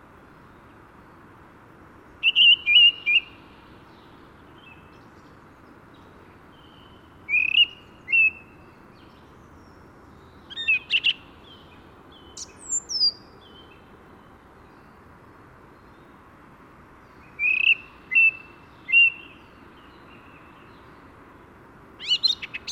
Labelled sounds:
Song Thrush (Turdus philomelos)
- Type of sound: song